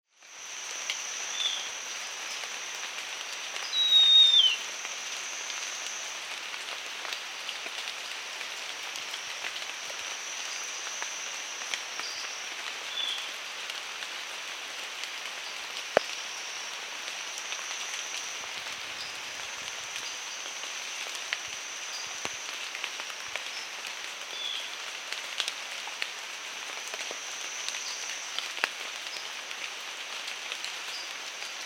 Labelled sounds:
Ochre-breasted Antpitta (Grallaricula flavirostris)
- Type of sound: song
- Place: Tandayapa Bird Lodge, Tandayapa Valley, Pichincha, Ecuador
- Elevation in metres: 1760
- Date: 2008-10-19 18:05
- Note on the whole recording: Song delivered from a perch approx. 7m above ground. Another individual gives shorter, more typical vocalizations in the background. Compare with XC5062